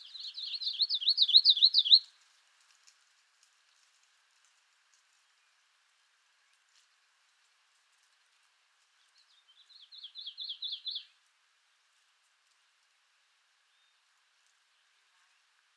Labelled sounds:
Painted Whitestart (Myioborus pictus)
- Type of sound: song